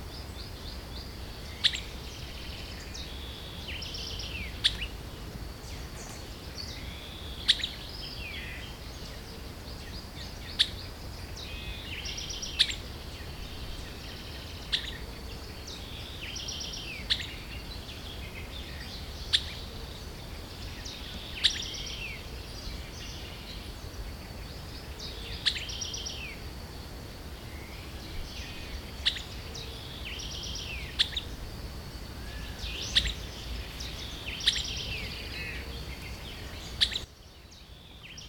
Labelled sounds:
Streaked Flycatcher (Myiodynastes maculatus)
- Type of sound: call